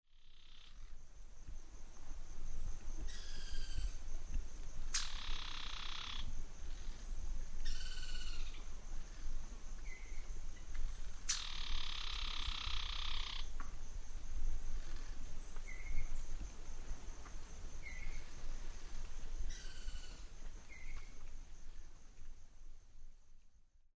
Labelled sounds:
Rufous-capped Spinetail (Synallaxis ruficapilla)
- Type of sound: alarm call
- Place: APA Capivari Monos, São Paulo, SP, Brazil
- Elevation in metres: 700
- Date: 2010-01-08 08:30